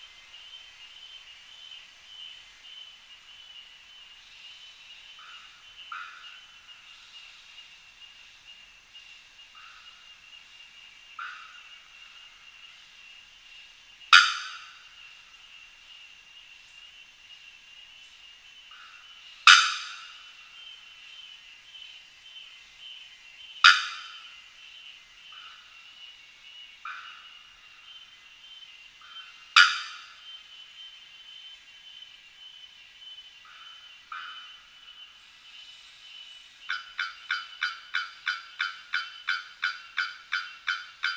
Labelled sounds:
Bearded Bellbird (Procnias averano)
- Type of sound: song